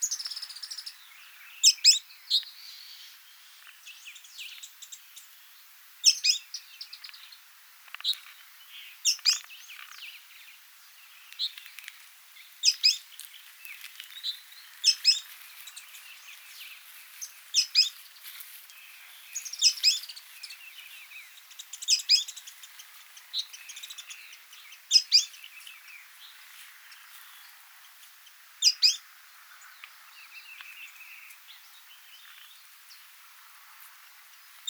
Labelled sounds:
Sooty-fronted Spinetail (Synallaxis frontalis)
- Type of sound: call